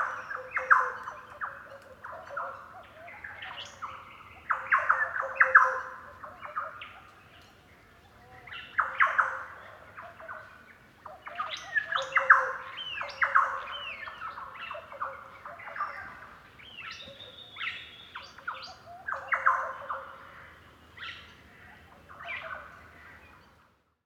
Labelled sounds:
Green Oriole (Oriolus flavocinctus)
- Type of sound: song